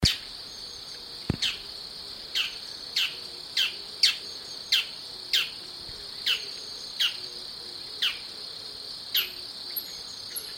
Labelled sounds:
Bull-headed Shrike (Lanius bucephalus)
- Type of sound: call
- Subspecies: bucephalus
- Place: Yesan-gun, Chungcheongnam-do, South Korea
- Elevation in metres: 220
- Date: 2014-09-09 07:00